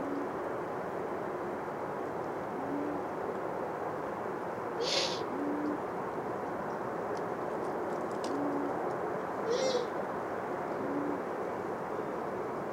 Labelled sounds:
Long-eared Owl (Asio otus)